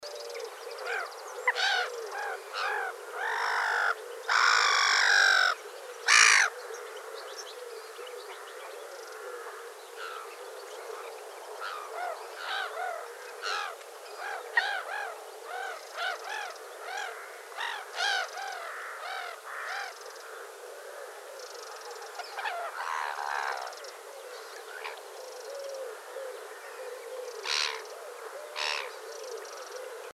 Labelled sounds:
Black-headed Gull (Chroicocephalus ridibundus)
- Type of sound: call
- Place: Kelling Lake, Norfolk, England, United Kingdom
- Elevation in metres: 0
- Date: 2021-08-04 06:20